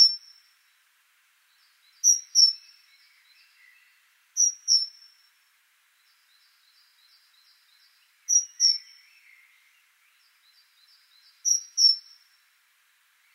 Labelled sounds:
Great Tit (Parus major)
- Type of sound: song